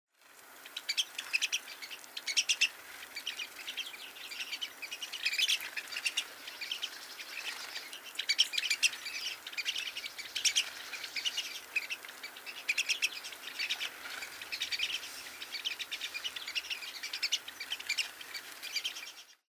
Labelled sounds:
Pine Siskin (Spinus pinus)
- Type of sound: call
- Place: Davis Mountains State Park, Jeff Davis Co, Texas, United States
- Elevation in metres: 1500
- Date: 2012-04-04 15:02
- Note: calls came from flock at bird feeders